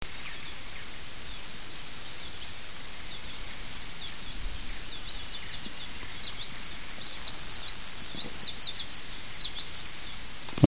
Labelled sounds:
Lacrimose Mountain Tanager (Anisognathus lacrymosus)
- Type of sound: song
- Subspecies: yariguierum
- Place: Lepipuerto, Serrania de los Yariguies, Colombia
- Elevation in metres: 2900